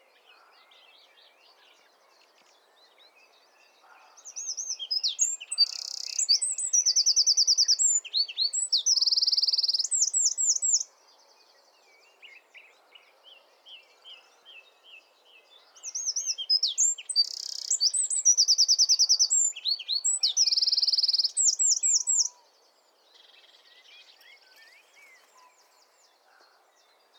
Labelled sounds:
Eurasian Wren (Troglodytes troglodytes)
- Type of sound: song